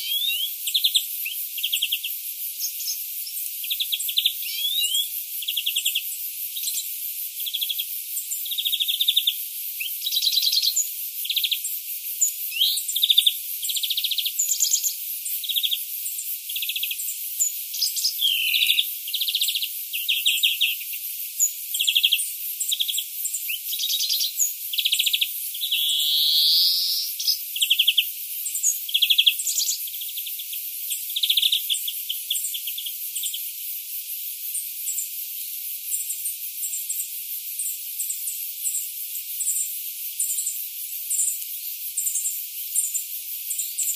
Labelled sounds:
European Greenfinch (Chloris chloris)
- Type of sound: song